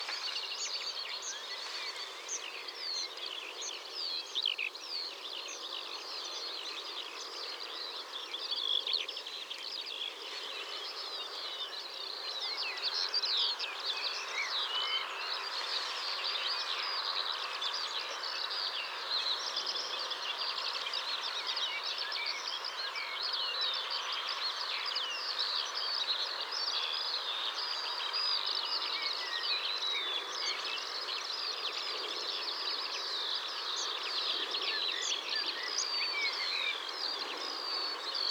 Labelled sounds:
Tree Pipit (Anthus trivialis)
- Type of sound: flight call
- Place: Davron, Yvelines, Île-de-France, France
- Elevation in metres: 110
- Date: 2020-04-11 07:00